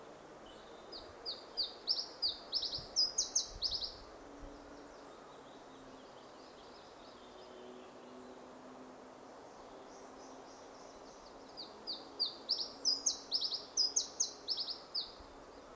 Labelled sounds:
Iberian Chiffchaff (Phylloscopus ibericus)
- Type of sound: song
- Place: Farley Moor, Derbyshire, England, United Kingdom
- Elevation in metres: 300
- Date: 2021-04-25 14:05
- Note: Bird found a few days ago. Found in a coniferous managed woodland on the edge of moorland